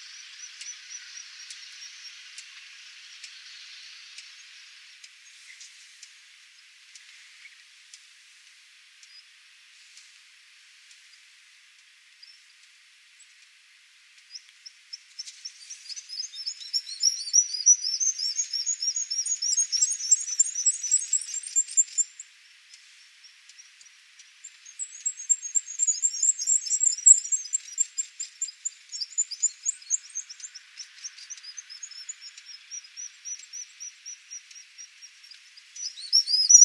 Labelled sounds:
Black Guillemot (Cepphus grylle)